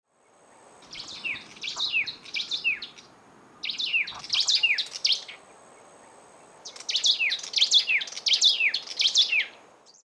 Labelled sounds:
Chubb's Cisticola (Cisticola chubbi)
- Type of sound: song
- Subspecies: chubbi
- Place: Kabolet River, Kapcherop Forest, Cherengani Mountains, Kenya
- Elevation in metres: 2000
- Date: 2017-12-08 17:30